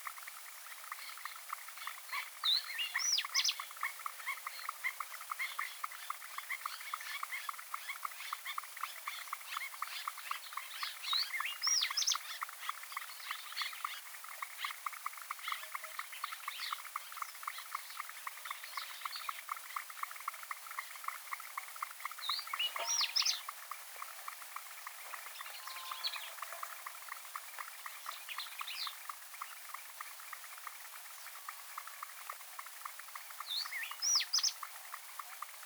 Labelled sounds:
Happy Wren (Pheugopedius felix)
- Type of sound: song